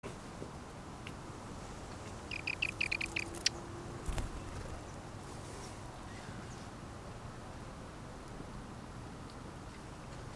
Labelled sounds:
Lesser Whitethroat (Curruca curruca)
- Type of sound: call
- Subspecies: curruca
- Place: Viktoriya, gorod Cheboksary, Chuvashia, Russian Federation
- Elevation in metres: 120
- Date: 2019-06-27 08:30